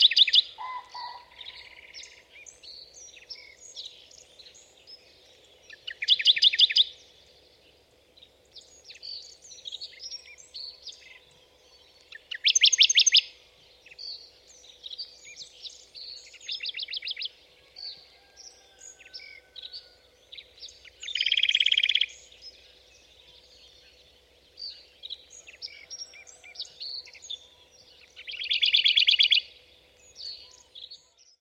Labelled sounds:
Radde's Warbler (Phylloscopus schwarzi)
- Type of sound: song